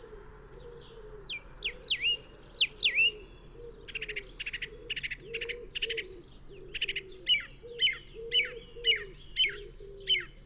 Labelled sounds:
Song Thrush (Turdus philomelos)
- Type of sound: song
- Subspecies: clarkei
- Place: Ryedale District (near Helperthorpe), North Yorkshire, England, United Kingdom
- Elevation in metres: 80
- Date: 2023-03-31 06:51